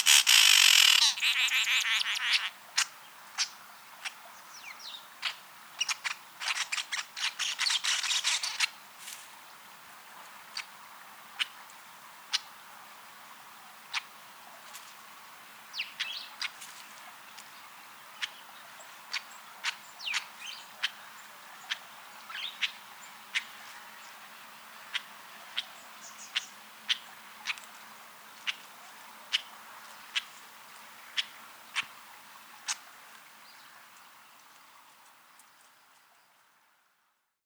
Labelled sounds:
Cape Weaver (Ploceus capensis)
- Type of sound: song